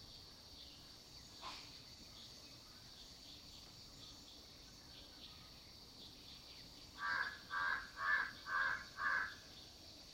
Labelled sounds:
Large-billed Crow (Corvus macrorhynchos)
- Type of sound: call